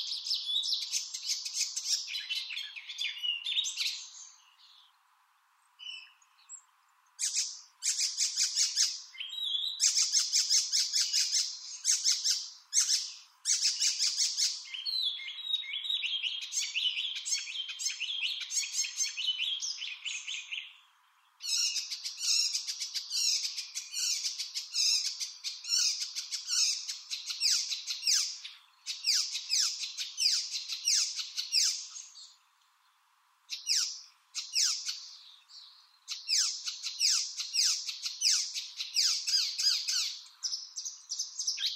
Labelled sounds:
Icterine Warbler (Hippolais icterina)
- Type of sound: song